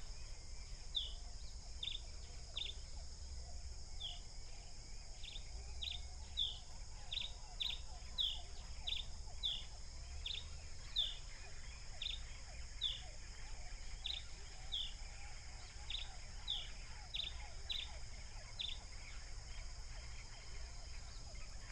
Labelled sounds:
Red-shouldered Tanager (Tachyphonus phoenicius)
- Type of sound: song